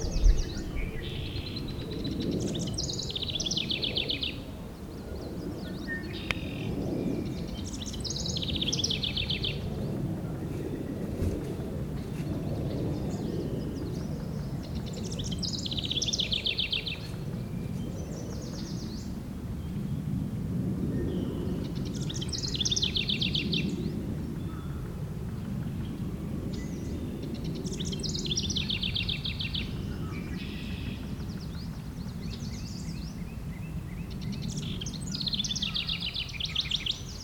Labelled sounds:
House Wren (Troglodytes aedon)
- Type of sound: song